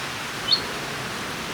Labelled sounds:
Willow Warbler (Phylloscopus trochilus)
- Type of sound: call, song
- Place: Ribeira da Assêca - Ponte São Domingos, Tavira, Faro, Portugal
- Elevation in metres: 10
- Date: 2021-09-12 10:55